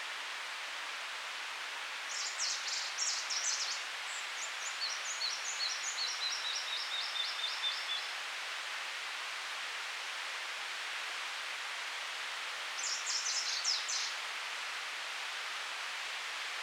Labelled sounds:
Red-breasted Flycatcher (Ficedula parva)
- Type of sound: song